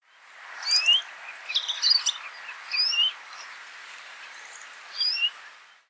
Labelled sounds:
Atlantic Canary (Serinus canaria)
- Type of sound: alarm call
- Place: Terceira, Açores, Portugal
- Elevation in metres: 260
- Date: 2011-10-09 07:00